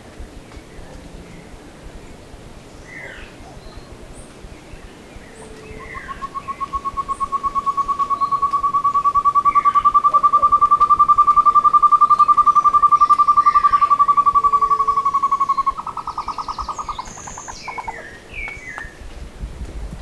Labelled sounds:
Short-tailed Antthrush (Chamaeza campanisona)
- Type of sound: song